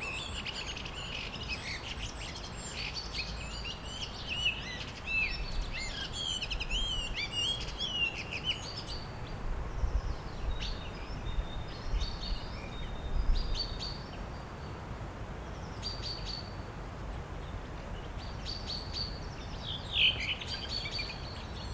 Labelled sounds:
Redwing (Turdus iliacus)
- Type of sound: song